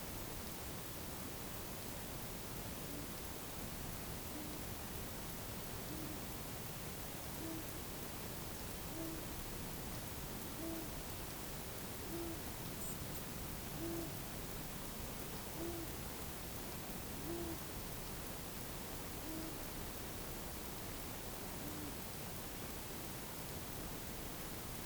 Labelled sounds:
Long-eared Owl (Asio otus)
- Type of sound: song
- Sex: male
- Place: Chavenay, Yvelines, Île-de-France, France
- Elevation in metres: 80
- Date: 2020-04-04 03:00